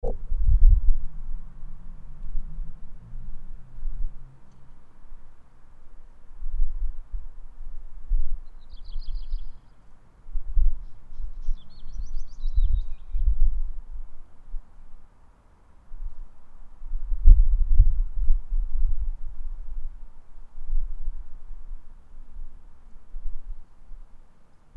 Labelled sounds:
Black Redstart (Phoenicurus ochruros)
- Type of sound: aberrant, song
- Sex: male
- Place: Kristinehamn, Kristinehamn Municipality, Värmlands län, Sweden
- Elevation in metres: 50
- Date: 2022-05-27 16:00
- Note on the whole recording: Presumed hybride P. ochruros x P. phoenicurus